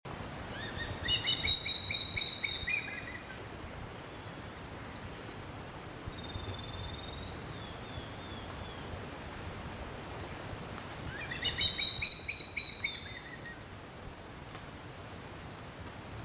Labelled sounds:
Common Black Hawk (Buteogallus anthracinus)
- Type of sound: Call
- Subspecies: anthracinus
- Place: Agua Blanca, Guatopo NP, Miranda, Venezuela
- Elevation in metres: 400
- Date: 1986-01-24 08:30
- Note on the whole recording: Calling from perch in tree